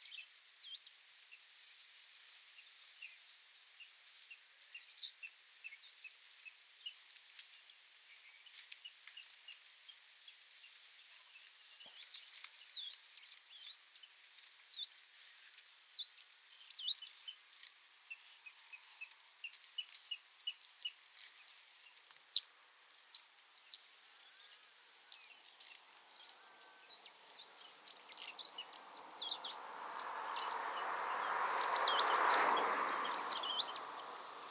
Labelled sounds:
Eurasian Penduline Tit (Remiz pendulinus)